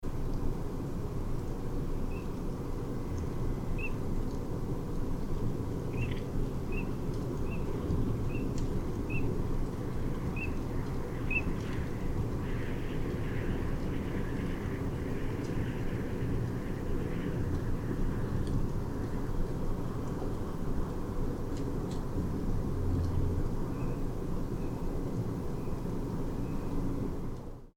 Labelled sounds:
Eurasian Teal (Anas crecca)
- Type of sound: call, flight call
- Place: Pihlajamäki, Helsinki, Uusimaa, Finland
- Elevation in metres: 40
- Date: 2021-04-21 01:25
- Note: At 5 seconds a strange sound, Eurasian teals other "call"?